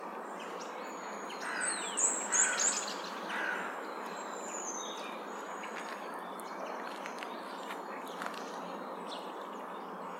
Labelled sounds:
European Robin (Erithacus rubecula)
- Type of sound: song
- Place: Bobingen / Schwettinger -in Bayern, Germany
- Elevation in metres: 516
- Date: 2018-10-13
- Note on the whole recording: " autumn song " -- in a park in residential area (short walk now) -- ...(with great lawn areas ...very nice vegetables-gardens)...walking on short heading north at the creek SINGOLD. ---- ((in the park area are very nice birds .. the birds are partly day-guests of the 2 km away {not so large} mixed forest)). here: day/time: Saturday13.10.2018...at morning a.m..MEZ place: (( KUSApark-north-µµ3 )) ... [month10!!-year2018-walks-µ] all birds of this park-stroll 13.10.18 hear here . Plus some other walks in October 2018 see here